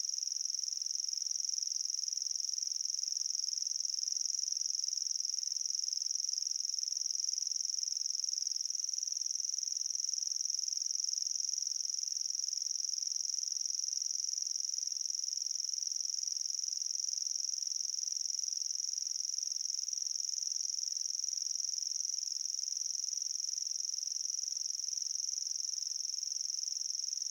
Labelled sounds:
Common Grasshopper Warbler (Locustella naevia)
- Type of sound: song